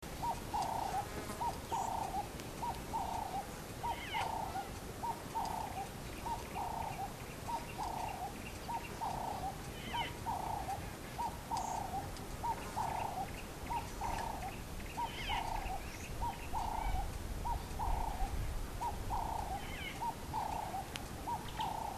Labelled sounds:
Ring-necked Dove (Streptopelia capicola)
- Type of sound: call
- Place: Lake Nakuru National Park, Kenya
- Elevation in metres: 1760
- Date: 2012-02-11